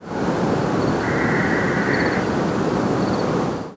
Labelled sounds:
Western Barn Owl (Tyto alba)
- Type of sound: flight call
- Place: Quinta Palmeiras (near Luz (Luz de Tavira)), Tavira, Faro, Portugal
- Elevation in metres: 20
- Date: 2023-04-07 01:40